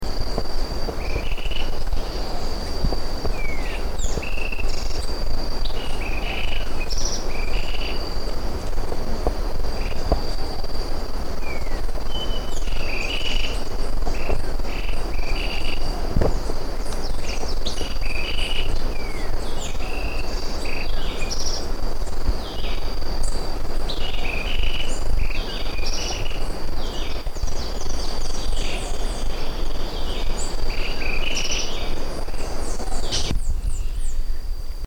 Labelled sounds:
Bronze-green Euphonia (Euphonia mesochrysa)
- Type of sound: song
- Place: Aguas Verdes, San Martin, Peru
- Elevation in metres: 1100
- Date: 2005-09-02 7:30